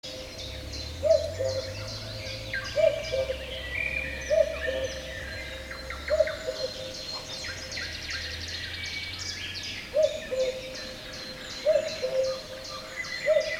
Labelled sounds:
Common Cuckoo (Cuculus canorus)
- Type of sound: song
- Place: Kokshamary, Zvenigovsky District, Mari El Republic, Russian Federation
- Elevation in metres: 50
- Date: 2021-05-11 06:00